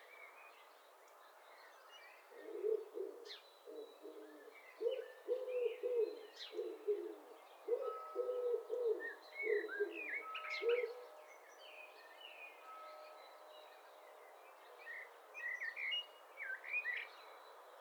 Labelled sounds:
Common Blackbird (Turdus merula)
- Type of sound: song